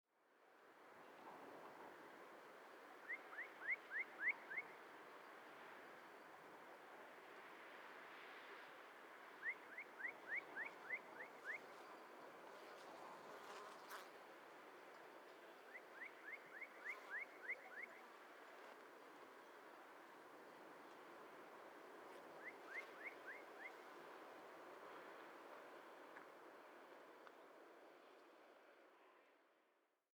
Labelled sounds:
Eastern Rock Nuthatch (Sitta tephronota)
- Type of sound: call
- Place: Arzanjan, Tashk, Fars Province, Iran
- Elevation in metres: 1600
- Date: 2017-04-08 13:50